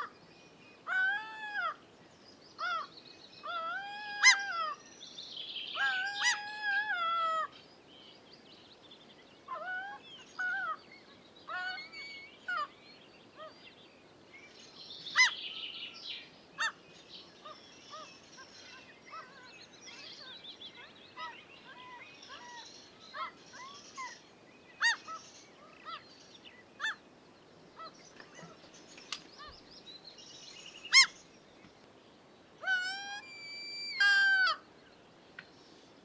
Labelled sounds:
Common Gull (Larus canus)
- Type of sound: call